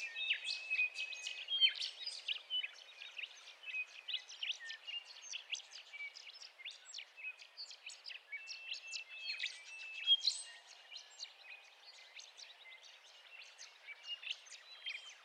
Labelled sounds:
Rufous Songlark (Cincloramphus mathewsi)
- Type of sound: song